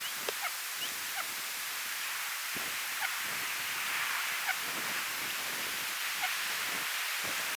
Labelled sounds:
White-tailed Ptarmigan (Lagopus leucura)
- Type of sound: call
- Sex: female
- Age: juvenile
- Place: Piegan Pass GNP, Glacier County, Montana, United States
- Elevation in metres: 2300
- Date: 2017-07-09 14:53
- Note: Recording amplified. High pass filter 12db. Female with 6 chicks ~3-5 days old